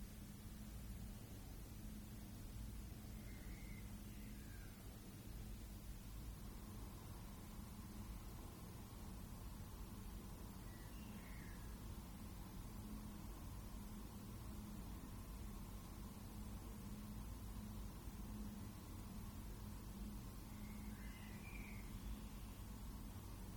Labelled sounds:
Common Blackbird (Turdus merula)
- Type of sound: song